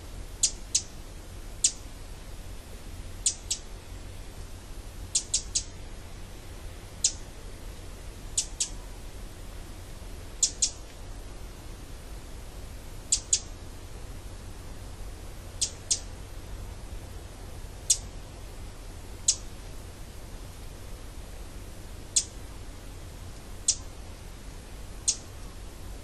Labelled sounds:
Pacific Wren (Troglodytes pacificus)
- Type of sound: call